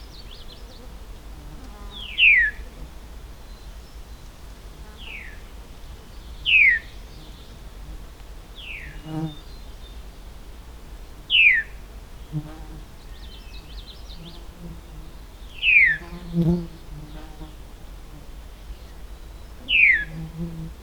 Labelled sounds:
Veery (Catharus fuscescens)